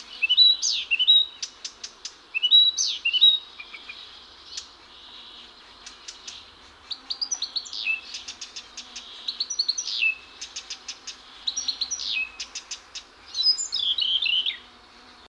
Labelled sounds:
Blyth's Reed Warbler (Acrocephalus dumetorum)
- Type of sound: song